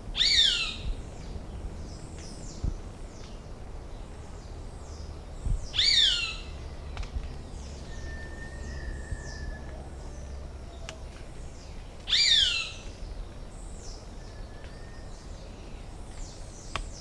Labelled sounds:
Little Tinamou (Crypturellus soui)